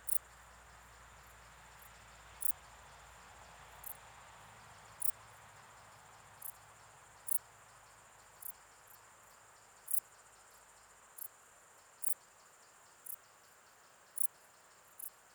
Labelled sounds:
Dark Bush-cricket (Pholidoptera griseoaptera)
- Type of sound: calling song